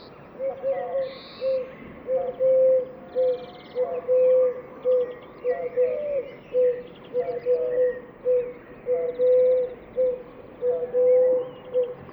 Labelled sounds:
Eurasian Collared Dove (Streptopelia decaocto)
- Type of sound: song
- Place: Arrondissement de Rouen (near Rives-en-Seine), Seine-Maritime, Normandie, France
- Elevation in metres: 10
- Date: 2022-05-20 21:39
- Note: Tascam DR05X and Dodtronic parabole